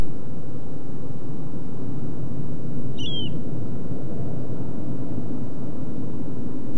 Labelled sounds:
European Golden Plover (Pluvialis apricaria)
- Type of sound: nocturnal flight call
- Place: Tacumshane, Wexford, County Wexford, Ireland
- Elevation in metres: 0
- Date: 2022-01-16 22:00